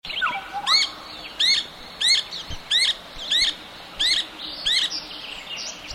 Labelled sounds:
Olive Woodpecker (Dendropicos griseocephalus)
- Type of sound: call
- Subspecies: griseocephalus
- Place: Bathurst, South Africa
- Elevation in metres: 200
- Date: 2010-09-09 7:35